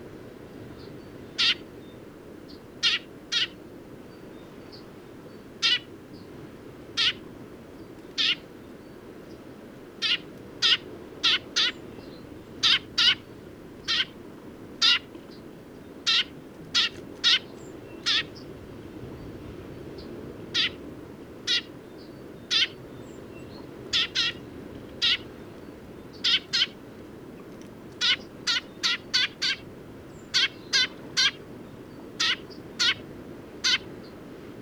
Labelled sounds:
Eurasian Tree Sparrow (Passer montanus)
- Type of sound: call